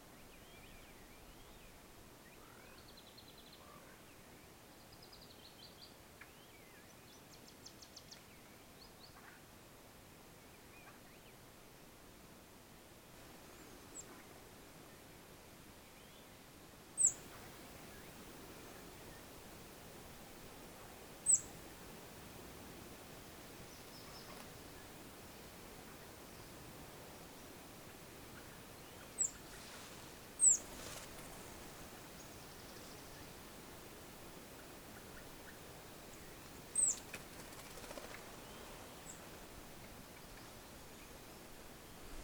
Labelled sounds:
Yemen Thrush (Turdus menachensis)